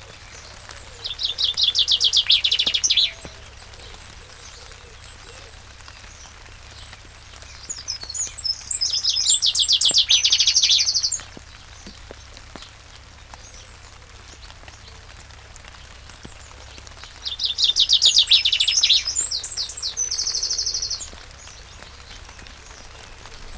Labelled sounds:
Common Chaffinch (Fringilla coelebs)